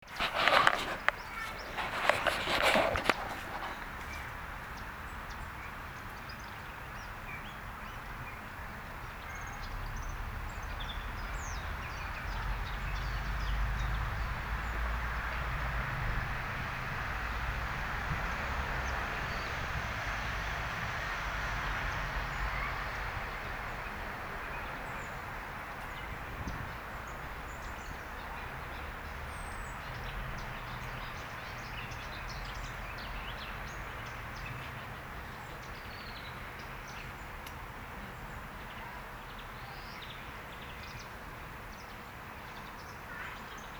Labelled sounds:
Marsh Warbler (Acrocephalus palustris)
- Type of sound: song, city noise
- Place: Viby, Aarhus Municipality, Central Denmark Region, Denmark
- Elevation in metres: 50
- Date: 2022-06-06 18:00